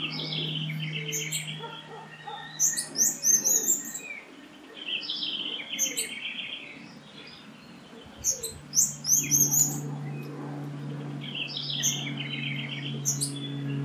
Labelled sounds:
Crowned Slaty Flycatcher (Griseotyrannus aurantioatrocristatus)
- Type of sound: song